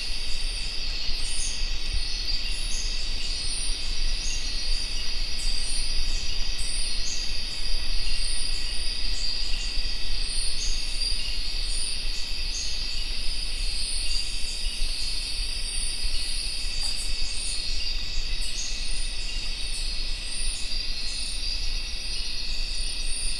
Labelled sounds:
Choco Screech Owl (Megascops centralis)
- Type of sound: dawn song